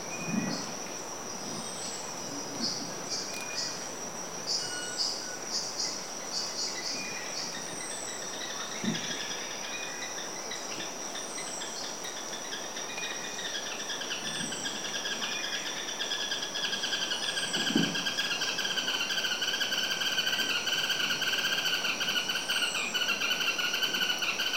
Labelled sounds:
Plain-brown Woodcreeper (Dendrocincla fuliginosa)
- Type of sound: song